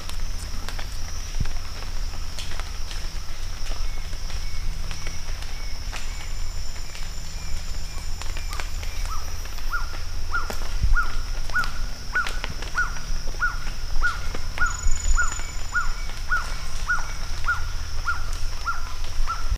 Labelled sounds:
Amazonian Trogon (Trogon ramonianus)
- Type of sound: song